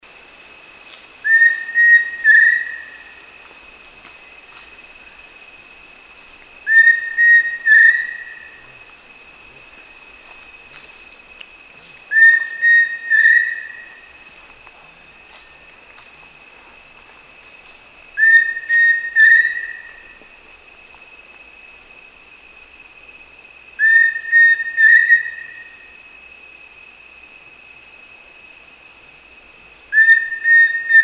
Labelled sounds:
Pheasant Cuckoo (Dromococcyx phasianellus)
- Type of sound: song
- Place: Tikal National Park, Peten, Guatemala
- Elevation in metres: 240
- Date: 2013-03-10 15:00
- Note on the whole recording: Close bird in primary forest at the edge of the lost world complex after playback of XC126037. video here